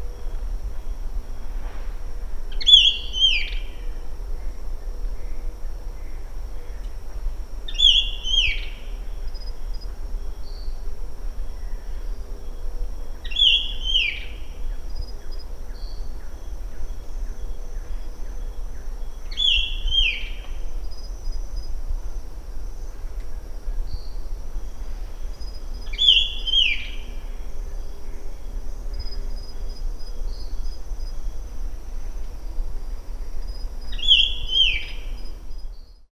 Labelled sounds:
Ringed Antpipit (Corythopis torquatus)
- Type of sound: song